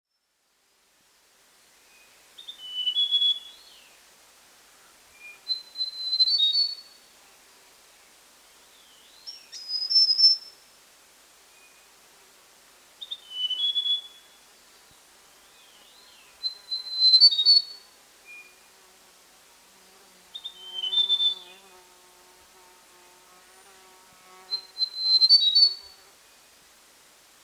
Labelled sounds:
Mountain Tailorbird (Phyllergates cucullatus)
- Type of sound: song
- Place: Mount Kinabalu, Sabah, Borneo, Malaysia
- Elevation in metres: 1700